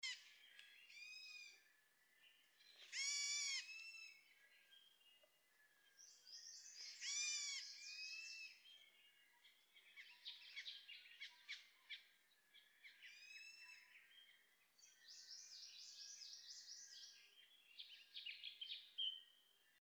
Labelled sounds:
Black Bulbul (Hypsipetes leucocephalus)
- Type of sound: call
- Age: adult
- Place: Hang Zhou Shi, Zhe Jiang Sheng, China
- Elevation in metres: 1000
- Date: 2023-05-03 07:04